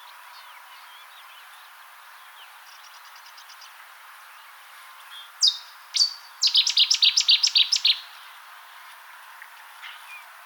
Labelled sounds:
Cetti's Warbler (Cettia cetti)
- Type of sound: song